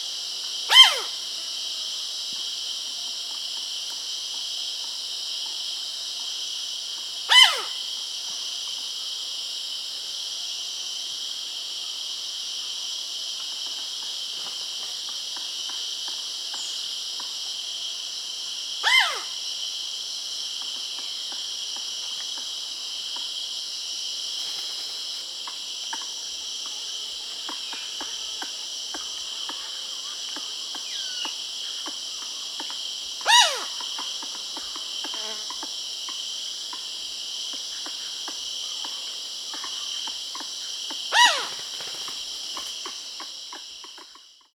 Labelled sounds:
Guianan Cock-of-the-rock (Rupicola rupicola)